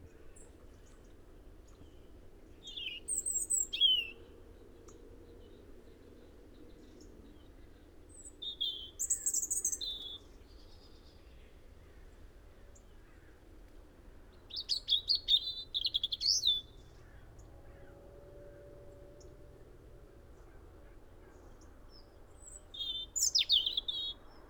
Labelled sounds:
European Robin (Erithacus rubecula)
- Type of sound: song
- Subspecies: melophilus
- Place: Ryedale District (near West Lutton), North Yorkshire, England, United Kingdom
- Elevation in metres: 90
- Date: 2010-10-10 07:10